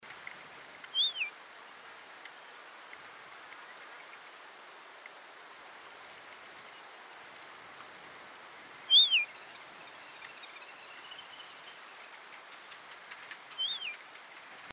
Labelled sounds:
Cape Longclaw (Macronyx capensis)
- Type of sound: call
- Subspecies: capensis
- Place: West Coast National Park, Western Cape, South Africa
- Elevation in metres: 0
- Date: 2019-10-20 13:21